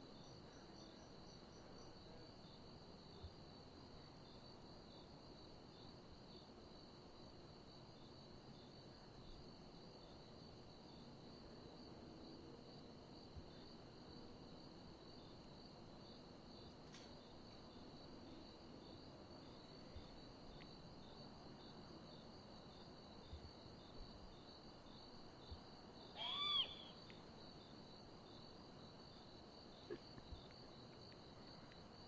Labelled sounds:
Great Horned Owl (Bubo virginianus)
- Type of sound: begging call